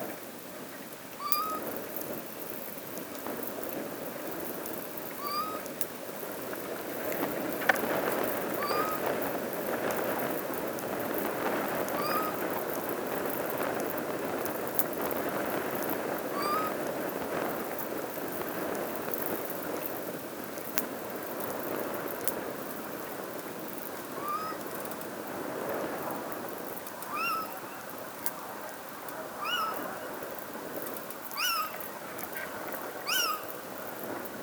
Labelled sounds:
Little Owl (Athene noctua)